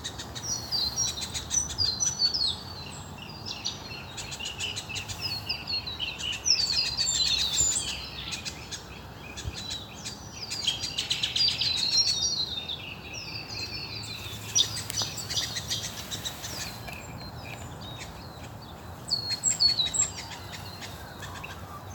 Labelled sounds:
Brown Honeyeater (Lichmera indistincta)
- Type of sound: call